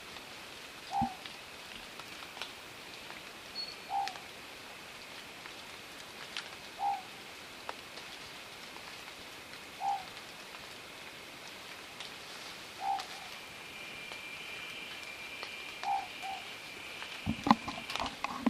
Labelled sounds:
Long-whiskered Owlet (Xenoglaux loweryi)
- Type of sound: song